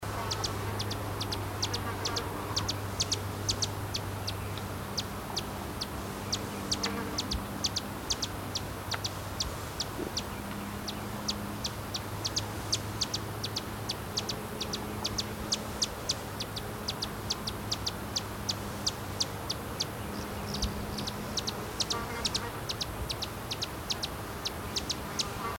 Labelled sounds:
Mountain Velvetbreast (Lafresnaya lafresnayi)
- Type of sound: call
- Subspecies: saul
- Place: Zamora-Chinchipe: camp on Ventanilla-Christopher Parson trail, Reserva Tapichalaca, Ecuador
- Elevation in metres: 2650
- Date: 2005-09-06 15:15
- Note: Id.? Song or alarm call, not seen (a male Chaetocercus mulsant sat in that direction, but did not seem to vocalise). Upper montane forest